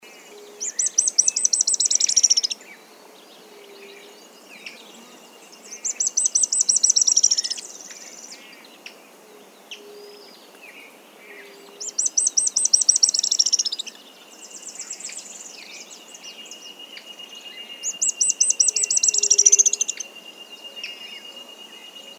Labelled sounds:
Stripe-crowned Spinetail (Cranioleuca pyrrhophia)
- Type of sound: song
- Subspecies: pyrrhophia
- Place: 5km east of El Tunal, Salta, Argentina
- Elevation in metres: 470
- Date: 2006-12-11 13:51